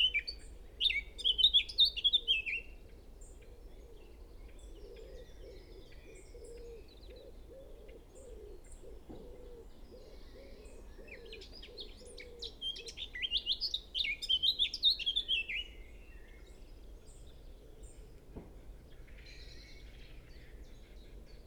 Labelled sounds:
Eurasian Blackcap (Sylvia atricapilla)
- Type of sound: song